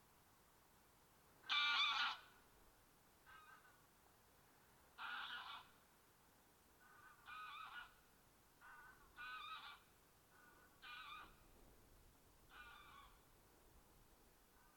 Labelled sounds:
Greylag Goose (Anser anser)
- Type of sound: nocturnal flight call